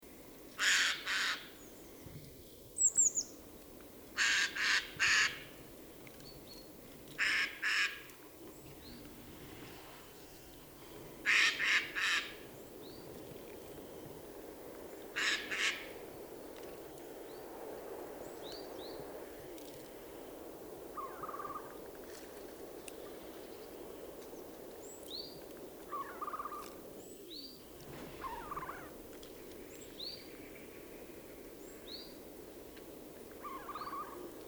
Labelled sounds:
Eurasian Jay (Garrulus glandarius)
- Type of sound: call, song
- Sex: male
- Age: adult
- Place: Helgøya, Ringsaker, Hedmark, Norway
- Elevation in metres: 280
- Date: 2022-02-07 10:21